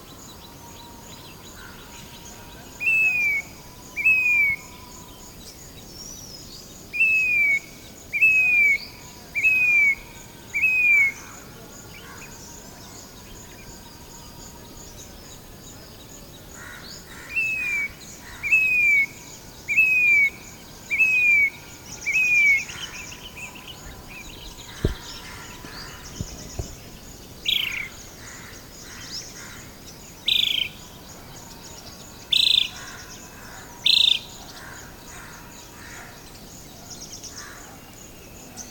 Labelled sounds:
Grey-bellied Cuckoo (Cacomantis passerinus)